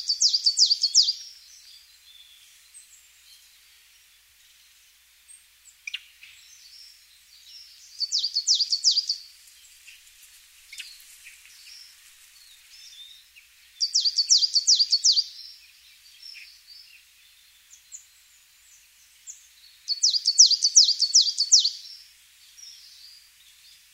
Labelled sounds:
Coal Tit (Periparus ater)
- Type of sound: song